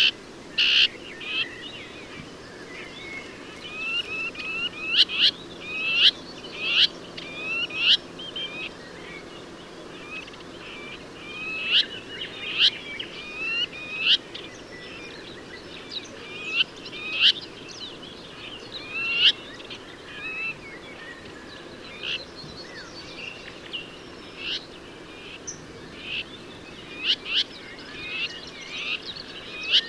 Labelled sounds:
Common Whitethroat (Curruca communis)
- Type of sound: call